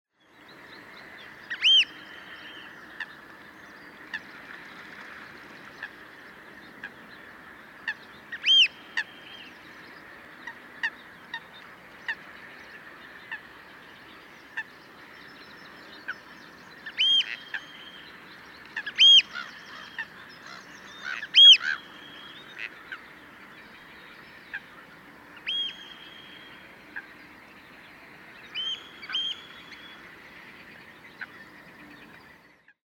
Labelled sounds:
Eurasian Oystercatcher (Haematopus ostralegus)
- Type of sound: call
- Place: Mechelen, Antwerpen, Vlaanderen, Belgium
- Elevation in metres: 0
- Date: 2020-05-09 07:00